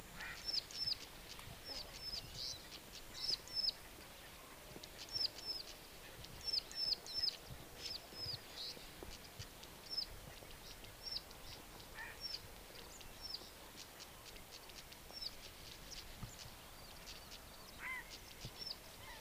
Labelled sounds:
River Prinia (Prinia fluviatilis)
- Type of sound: Song
- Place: Djoudj NP (embarcadère), Saint-Louis, Senegal
- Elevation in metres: 0
- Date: 2022-11-05 09:00